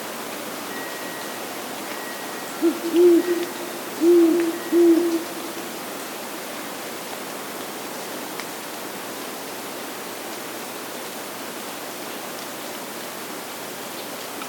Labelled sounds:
Great Horned Owl (Bubo virginianus)
- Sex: male
- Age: adult
- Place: Chantry Flat, San Gabriel Mountains, Los Angeles County, California, United States
- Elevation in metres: 650
- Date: 2019-11-27 17:20